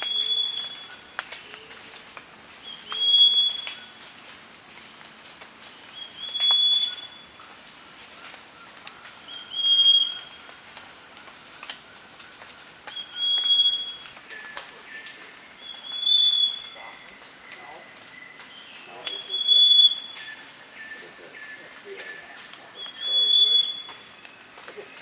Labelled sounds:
Rufous-winged Philentoma (Philentoma pyrhoptera)
- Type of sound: song